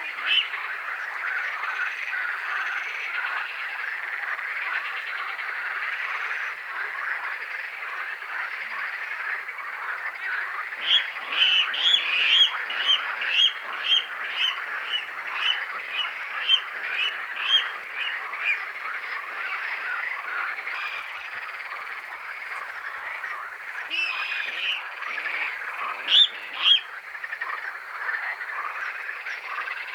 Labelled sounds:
Water Rail (Rallus aquaticus)
- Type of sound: call